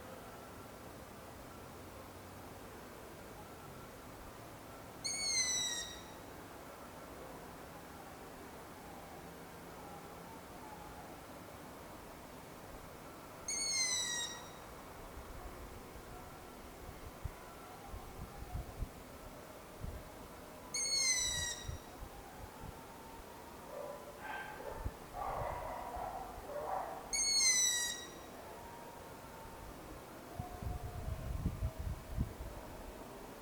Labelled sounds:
Long-eared Owl (Asio otus)
- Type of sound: begging call